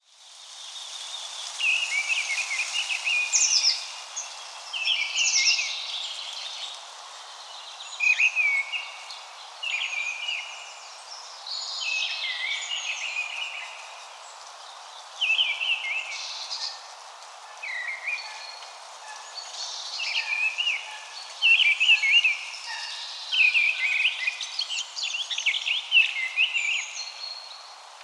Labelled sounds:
Mistle Thrush (Turdus viscivorus)
- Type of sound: song
- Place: Ravlunda Skjutfält, Simrishamn Municipality, Skåne County, Sweden
- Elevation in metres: 30
- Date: 2024-03-15 09:30